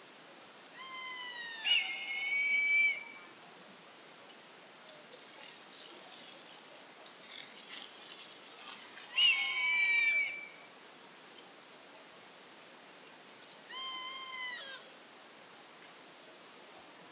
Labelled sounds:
Black-collared Hawk (Busarellus nigricollis)
- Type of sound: call
- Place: Inajá, State of Paraná, Brazil
- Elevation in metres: 280
- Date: 2021-04-26 16:30